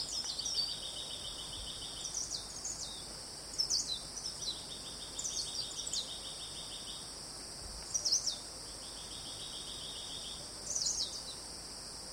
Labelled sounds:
Mountain Leaf Warbler (Phylloscopus trivirgatus)
- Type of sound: song